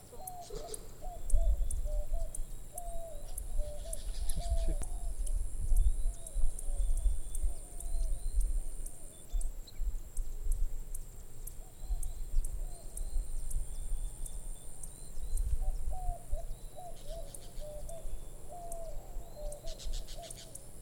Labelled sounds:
White-winged Dove (Zenaida asiatica)
- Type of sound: song
- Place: Provincia de Puntarenas, Costa Rica
- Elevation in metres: 100
- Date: 2018-03-01 17:00
- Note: Gap cut between songs. ME66+H5N